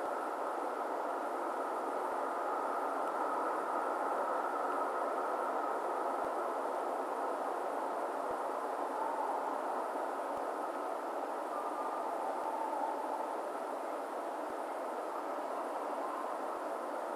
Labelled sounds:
Tawny Owl (Strix aluco)